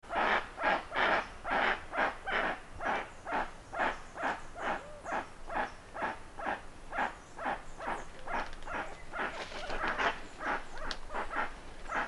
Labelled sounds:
Dusky-legged Guan (Penelope obscura)
- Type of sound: song
- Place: Parque Nacional do Itatiaia, Brazil
- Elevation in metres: 2300
- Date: 2016-08-10 11:30
- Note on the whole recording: Two individuals were perched on a palm tree. Estrada das Agulhas Negras